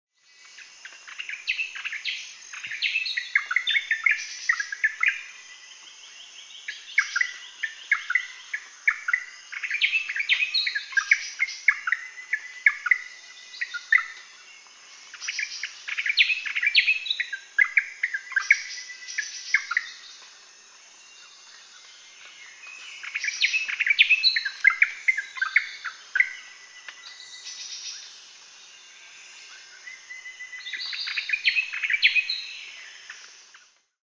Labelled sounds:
Bronzed Drongo (Dicrurus aeneus)
- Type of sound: song
- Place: Danum Valley, Sabah, Borneo, Malaysia
- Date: 2017-02-17 08:00